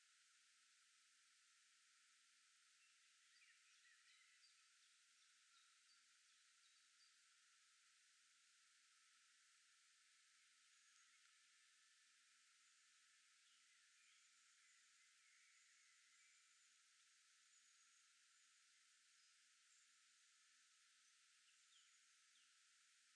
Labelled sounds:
Common Chiffchaff (Phylloscopus collybita)
- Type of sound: song